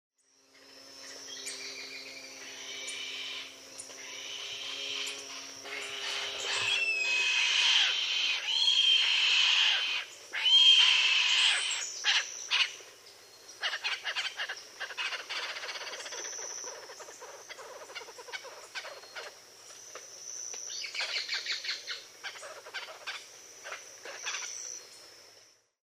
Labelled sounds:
Yellow-headed Caracara (Milvago chimachima)